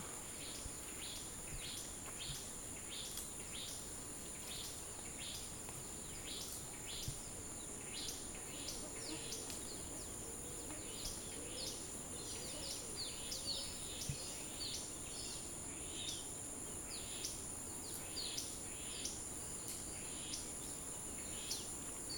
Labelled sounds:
Melanesian Flycatcher (Myiagra caledonica)
- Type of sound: call
- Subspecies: melanura
- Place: Cook's Bay lower northern river plantation, Vanuatu
- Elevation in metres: 17
- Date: 2020-12-11 15:57